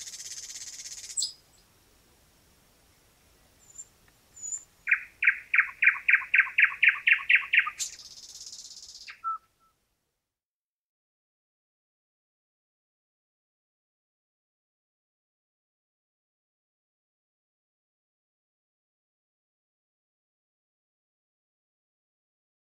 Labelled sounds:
Thrush Nightingale (Luscinia luscinia)
- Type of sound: song